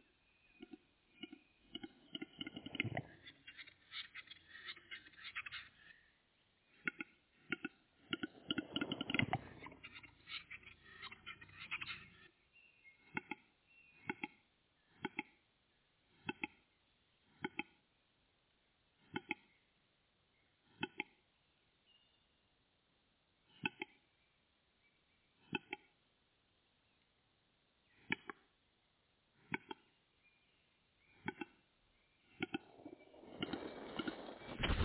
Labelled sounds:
Western Capercaillie (Tetrao urogallus)
- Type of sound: song